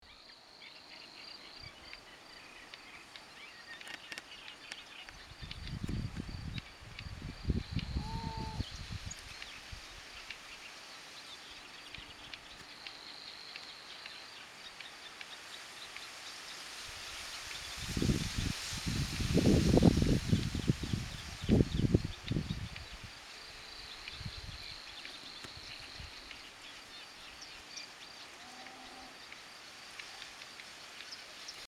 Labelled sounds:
Bluethroat (Luscinia svecica)
- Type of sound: call
- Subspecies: cyanecula
- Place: Toky, Pidvolochys'kyi district, Ternopil's'ka oblast, Ukraine
- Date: 2018-05-27 19:56